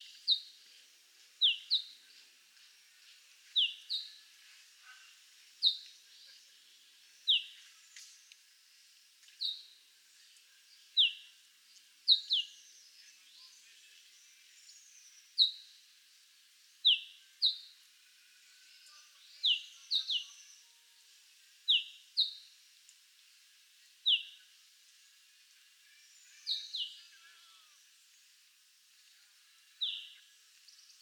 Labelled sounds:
Elegant Euphonia (Chlorophonia elegantissima)
- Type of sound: call
- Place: Toluca de Lerdo, Toluca, Estado de México, Mexico
- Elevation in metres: 2700
- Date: 2021-07-14 12:00